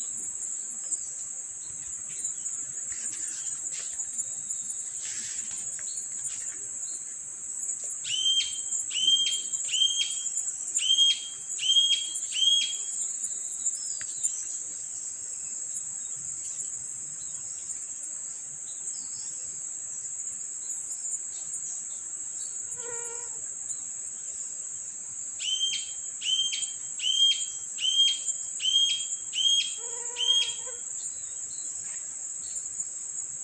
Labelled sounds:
Rufous-tailed Jacamar (Galbula ruficauda)
- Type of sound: song